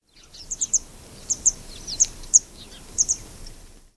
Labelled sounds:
Grey Wagtail (Motacilla cinerea)
- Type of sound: call
- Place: Sabad Al-Ahmad Natural Reserve, Kuwait
- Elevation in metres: 60
- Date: 2008-04-06 07:00